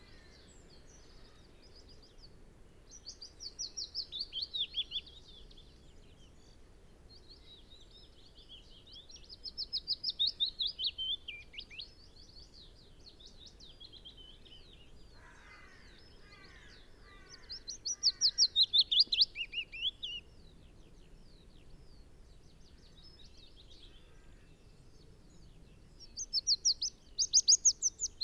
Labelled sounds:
Willow Warbler (Phylloscopus trochilus)
- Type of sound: song